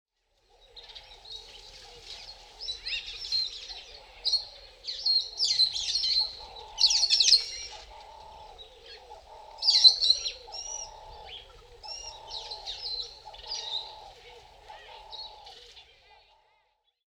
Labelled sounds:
Meyer's Parrot (Poicephalus meyeri)
- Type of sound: call
- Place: Limpopo River, Botswana
- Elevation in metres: 550
- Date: 2023-09-05 17:00